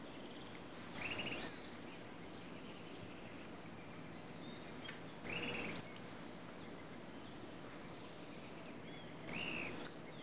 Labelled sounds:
Pale-eyed Pygmy Tyrant (Atalotriccus pilaris)
- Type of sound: song
- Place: El Retiro; Sanare, Muncipio Autónomo Silva, Falcón, Venezuela
- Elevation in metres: 40
- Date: 2023-04-24 07:00